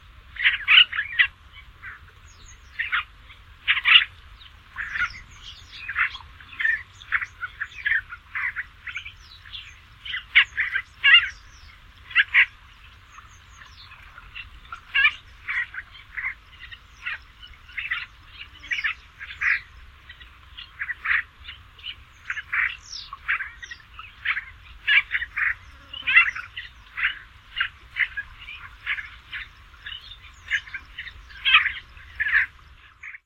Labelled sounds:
Basra Reed Warbler (Acrocephalus griseldis)
- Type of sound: song
- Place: Sabad Al-Ahmad Natural Reserve, Kuwait
- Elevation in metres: 60
- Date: 2008-04-09 07:00